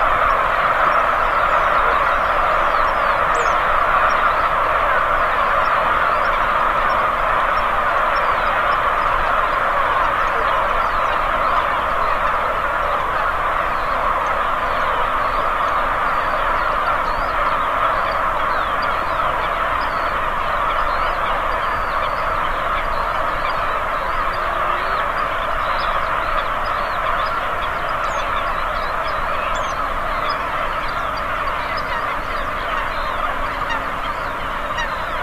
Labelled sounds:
Armenian Gull (Larus armenicus)